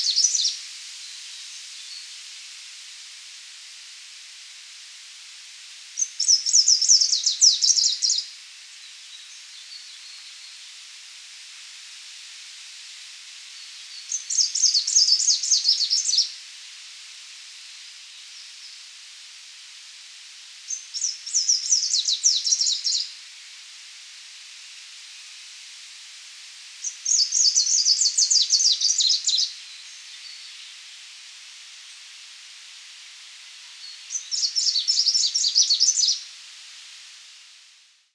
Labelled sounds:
Greenish Warbler (Phylloscopus trochiloides)
- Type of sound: song